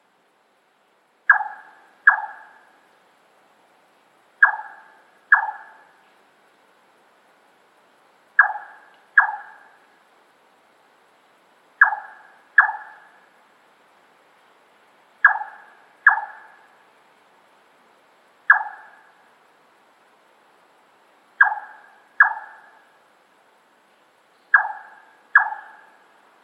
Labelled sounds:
Large-tailed Nightjar (Caprimulgus macrurus)
- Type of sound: song
- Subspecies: bimaculatus
- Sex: male
- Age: adult
- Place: Singapore
- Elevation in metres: 20
- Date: 2023-09-15 00:00
- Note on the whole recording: Bird perched atop lamppost singing